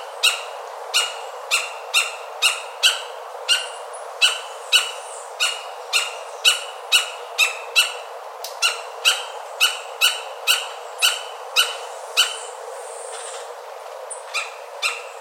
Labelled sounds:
Puerto Rican Woodpecker (Melanerpes portoricensis)